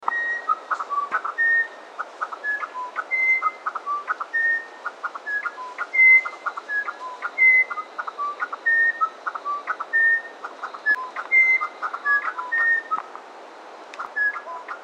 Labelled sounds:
Song Wren (Cyphorhinus phaeocephalus)
- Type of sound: alarm call, song
- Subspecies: lawrencii
- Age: adult, juvenile
- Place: Altos del Torreon, Altos de Cerro Azul, Eastern Panama, Panama
- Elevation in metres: 800
- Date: 2020-12-13 13:29
- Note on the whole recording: Small family group moving through undergrowth, disturbed from trail